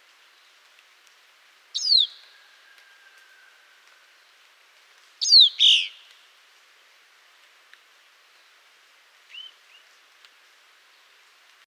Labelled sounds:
Hooded Grosbeak (Hesperiphona abeillei)